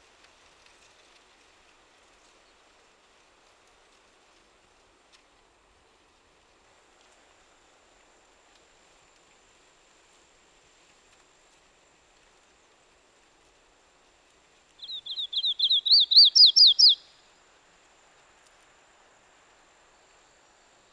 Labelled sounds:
Bahama Warbler (Setophaga flavescens)
- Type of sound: song